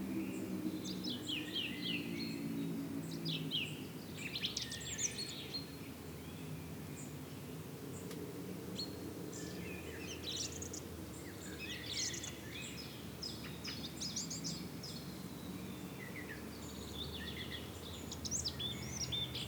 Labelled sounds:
Song Thrush (Turdus philomelos)
- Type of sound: song